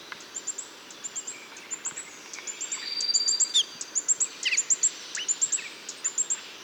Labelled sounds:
Fire-breasted Flowerpecker (Dicaeum ignipectus)
- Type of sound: call
- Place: Nanheng, Taiwan
- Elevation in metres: 1500
- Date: 2021-02-25 09:00